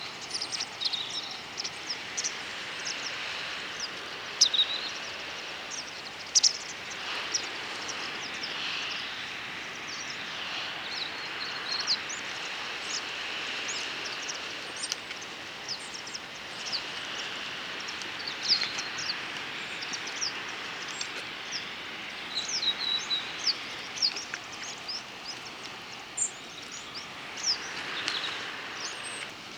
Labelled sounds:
Western Yellow Wagtail (Motacilla flava)
- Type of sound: flight call
- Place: Arrondissement de Quimper (near Île-de-Sein), Finistère, Bretagne, France
- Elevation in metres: 10
- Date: 2023-10-01 09:30